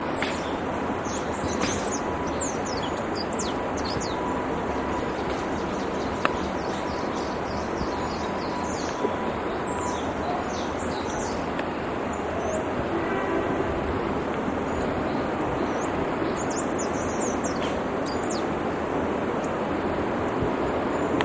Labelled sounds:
Canary Flyrobin (Devioeca papuana)
- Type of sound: song
- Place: Tembagapura, Freeport, Papua, Indonesia
- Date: 2002-04-17 06:43